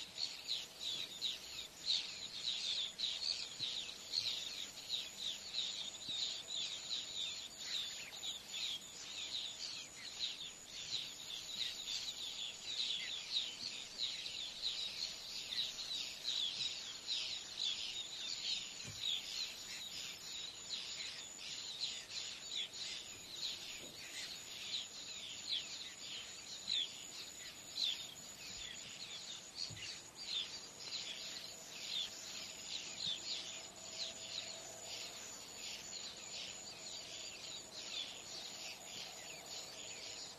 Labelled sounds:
Whiskered Tern (Chlidonias hybrida)